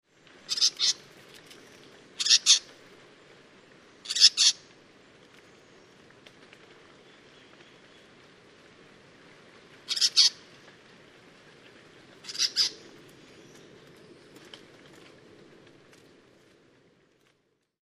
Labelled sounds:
Rarotonga Monarch (Pomarea dimidiata)
- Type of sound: call
- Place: Tengatangi, Atiu, Cook Islands, New Zealand
- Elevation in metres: 20
- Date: 2012-07-30 14:14